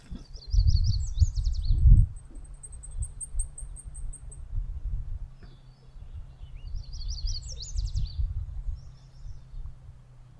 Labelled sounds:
American Yellow Warbler (Setophaga aestiva)
- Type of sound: song
- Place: Pilgrim River Bridge, Kougarok Road, Nome Census Area, Alaska, United States
- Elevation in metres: 20
- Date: 2017-06-03 12:00